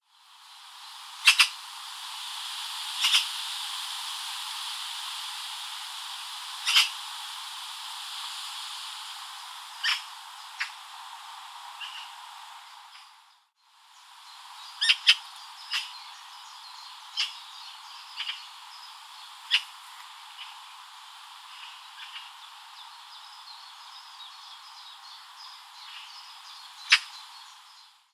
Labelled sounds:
Eurasian Magpie (Pica pica)
- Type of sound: call
- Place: Heide-Südost, Dithmarschen, Schleswig-Holstein, Germany
- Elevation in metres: 8
- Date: 2012-06-21